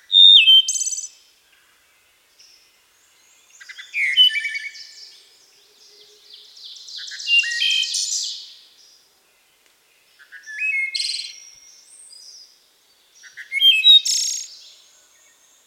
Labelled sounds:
Wood Thrush (Hylocichla mustelina)
- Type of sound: song